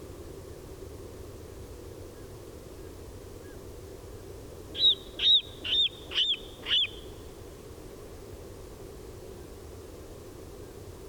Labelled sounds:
Water Rail (Rallus aquaticus)
- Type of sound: flight call, nocturnal flight call
- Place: Tjele, Viborg Municipality, Central Denmark Region, Denmark
- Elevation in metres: 10
- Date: 2024-04-07 23:00